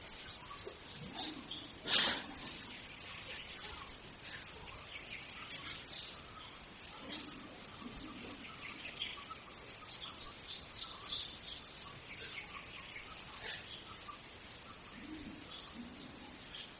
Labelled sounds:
Mountain Imperial Pigeon (Ducula badia)
- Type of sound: call
- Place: (Phnom Aoral) ឃុំ ត្រពាំងជោ, ស្រុកឱរ៉ាល់, ខេត្តកំពង់ស្ពឺ, Cambodia
- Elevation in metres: 1700
- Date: 2015-02-14 10:30